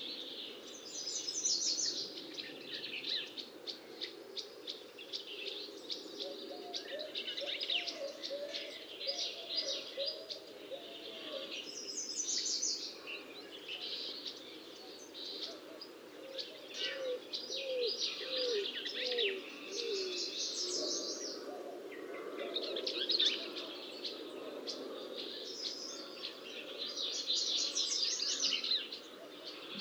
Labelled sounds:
Greater Roadrunner (Geococcyx californianus)
- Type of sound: song